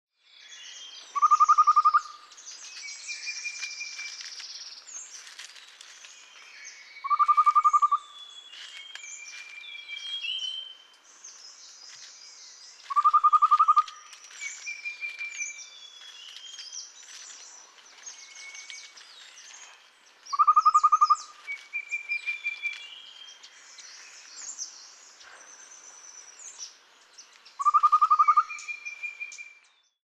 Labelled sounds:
Slender-billed Scimitar Babbler (Pomatorhinus superciliaris)
- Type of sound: song
- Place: Eagle Nest, Bompu camp area, Arrunachal Pradesh, India
- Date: 2018-04-01 08:00